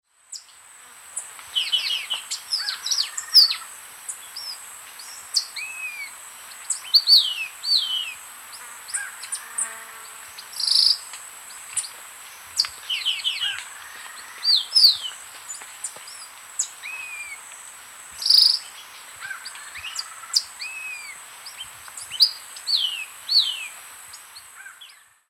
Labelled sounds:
Orange-crowned Euphonia (Euphonia saturata)
- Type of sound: song
- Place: Pichincha: Pedro Vicente de Maldonado, Ecuador
- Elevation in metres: 500